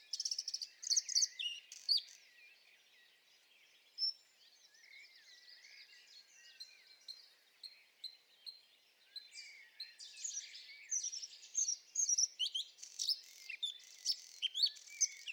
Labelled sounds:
Bluethroat (Luscinia svecica)
- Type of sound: song